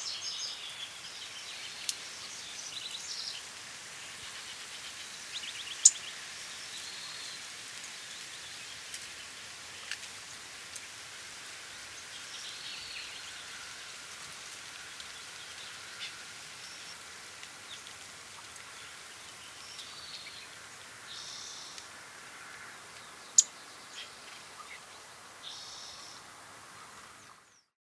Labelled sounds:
Townsend's Warbler (Setophaga townsendi)
- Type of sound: call
- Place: Kitchen Creek Rd, south section, Cleveland National Forest, San Diego County, California, United States
- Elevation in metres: 1300
- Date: 2015-04-08 10:15
- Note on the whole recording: called three times